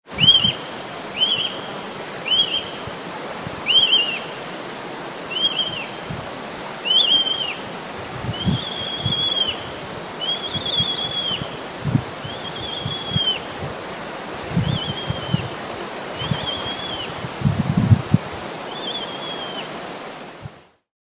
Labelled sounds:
Caspian Tern (Hydroprogne caspia)
- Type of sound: begging call
- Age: juvenile
- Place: Rödhäll, Hållnäskusten NR, Uppland, Sweden
- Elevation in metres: 0
- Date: 2012-08-05 10:00
- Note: Begging juvenile in flight. Recorded with an iPhone